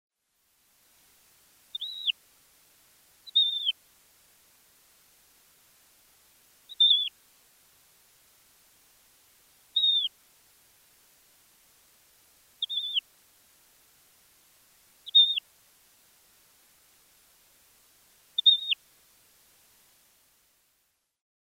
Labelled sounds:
Magellanic Plover (Pluvianellus socialis)
- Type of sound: alarm call
- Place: Estancia El Galpon, lago Argentino, El Calafate, Santa Cruz, Argentina
- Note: Inmature bird